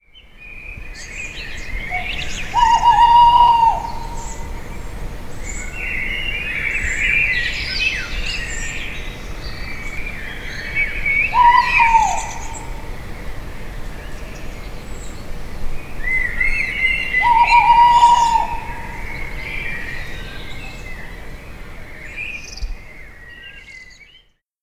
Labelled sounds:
Tawny Owl (Strix aluco)
- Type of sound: song
- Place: Avesa, Verona, Veneto, Italy
- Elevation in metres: 100
- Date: 2008-05-04 05:00